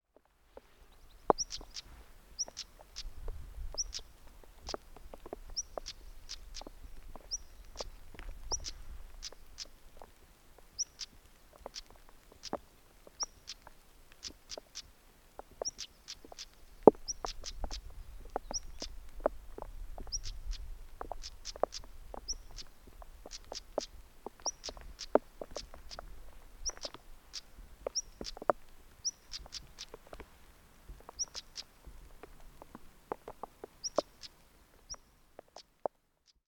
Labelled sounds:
European Stonechat (Saxicola rubicola)
- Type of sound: call
- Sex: male
- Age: adult
- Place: Rosapenna, Ireland
- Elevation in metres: 10
- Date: 2021-07-06 08:00
- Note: Agitated male calling in light rain